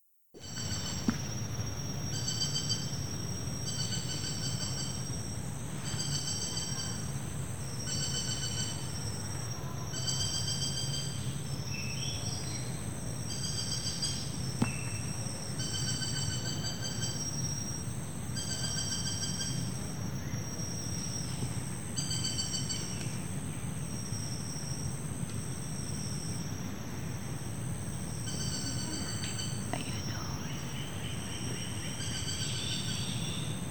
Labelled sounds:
Luzon Flameback (Chrysocolaptes haematribon)
- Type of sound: call
- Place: Mount Makiling, Luzon, Philippines
- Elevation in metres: 1000
- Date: 2016-02-23 05:30
- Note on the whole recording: No significant modification in the recording